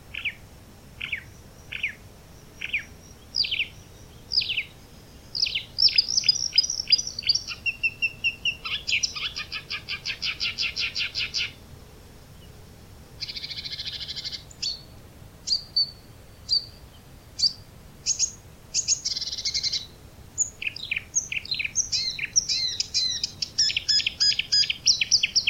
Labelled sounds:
Marsh Warbler (Acrocephalus palustris)
- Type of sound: song